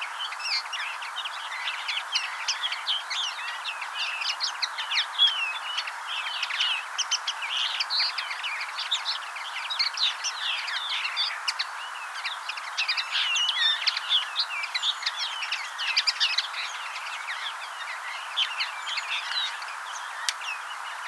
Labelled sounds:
Common Linnet (Linaria cannabina)